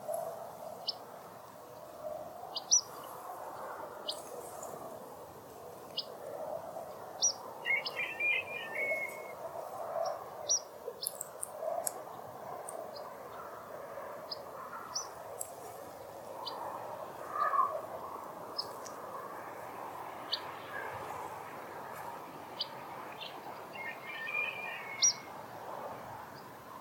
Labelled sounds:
Vermilion Flycatcher (Pyrocephalus obscurus)
- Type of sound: call
- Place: Big Morongo Canyon Preserve, Morongo Valley, San Bernardino County, CA, United States
- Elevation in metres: 750
- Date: 2019-08-22 07:00